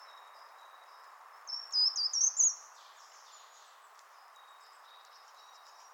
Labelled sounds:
Short-toed Treecreeper (Certhia brachydactyla)
- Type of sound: song
- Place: Séméac, bois de la Barthe, Hautes-Pyrénées, Occitanie, France
- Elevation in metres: 340
- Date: 2023-03-05 13:45